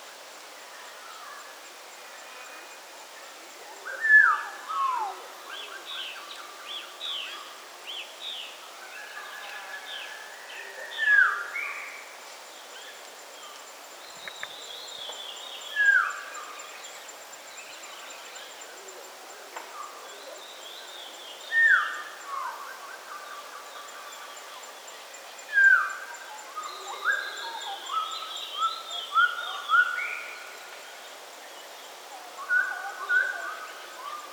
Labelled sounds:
Hooded Pitohui (Pitohui dichrous)
- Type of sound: call